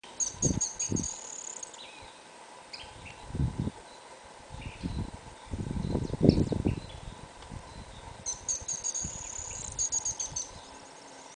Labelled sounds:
Striolated Tit-Spinetail (Leptasthenura striolata)
- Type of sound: call
- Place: Passos Maia, Santa Catarina, Brazil
- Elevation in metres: 1007
- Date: 2008-10-08 11:40